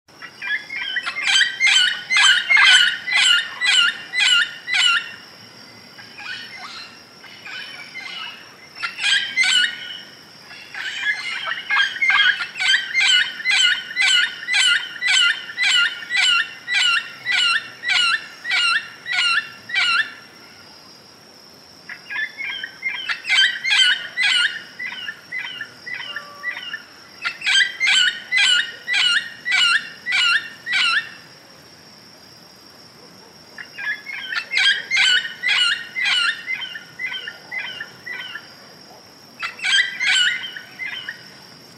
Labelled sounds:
Red-tailed Amazon (Amazona brasiliensis)
- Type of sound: song
- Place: Rio Preto, Itanhaém, São Paulo State, Brazil
- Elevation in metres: 10
- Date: 2012-03-12 07:00